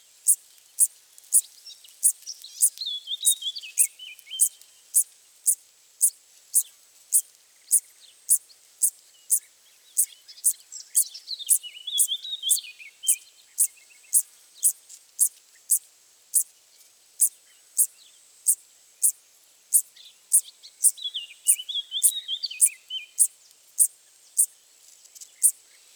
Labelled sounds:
Corsican Marbled Bush-cricket (Eupholidoptera tyrrhenica)
- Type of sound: calling song
- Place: Arrondissement de Bastia (near Lucciana), Haute-Corse, Corsica, France
- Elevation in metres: 0
- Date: 2022-06-28 21:00